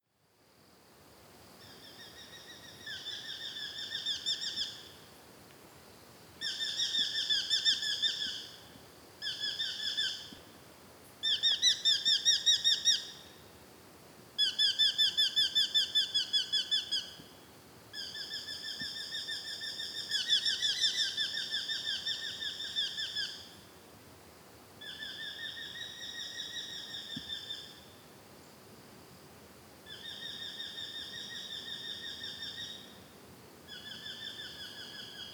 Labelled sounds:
Eurasian Hobby (Falco subbuteo)
- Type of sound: alarm call
- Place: Enzkreis (near Wiernsheim), Karlsruhe, Baden-Württemberg, Germany
- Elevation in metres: 380
- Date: 2017-07-09 18:36
- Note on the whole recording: Sudden alarm calls of two Eurasian Hobbys in flight in and above canopy. Probably close to nestlings or fledglings. About 40 m from edge of mainly deciduous forest. Seen but not identified visually. Not exact location due to conservation. In January 2018 I revisited this area and found an old crow nest at the same spot high up in a deciduous tree